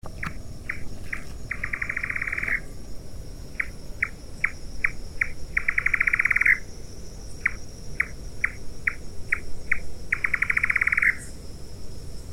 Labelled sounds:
Indian Nightjar (Caprimulgus asiaticus)
- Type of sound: call
- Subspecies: asiaticus
- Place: Kalapet, Villupuram, Tamil Nadu, India
- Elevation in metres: 30
- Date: 2014-05-03 18:30
- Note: Editing: Recording cropped to remove initial and later zones of silence. Habitat: In general, a degraded scrub jungle